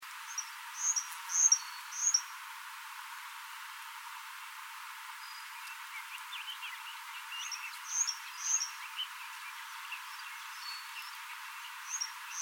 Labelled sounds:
Russet Bush Warbler (Locustella mandelli)
- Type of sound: song
- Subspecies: melanorhyncha
- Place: Qiyunshan, Chongyi County, Ganzhou, Jiangxi, China
- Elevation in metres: 1700
- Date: 2014-07-22 07:00